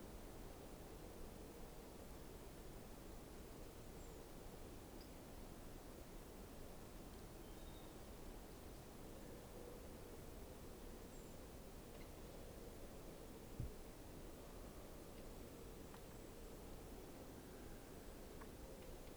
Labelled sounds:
Black Woodpecker (Dryocopus martius)